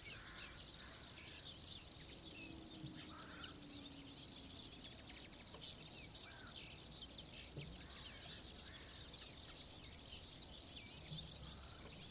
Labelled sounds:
European Serin (Serinus serinus)
- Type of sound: call